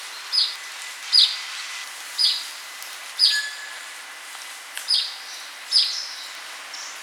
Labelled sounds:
White Wagtail (Motacilla alba)
- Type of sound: alarm call, begging call
- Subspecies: baicalensis
- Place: Irkutsk, Gorod Irkutsk, Irkutskaya oblast', Russian Federation
- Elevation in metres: 440
- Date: 2019-06-16 18:00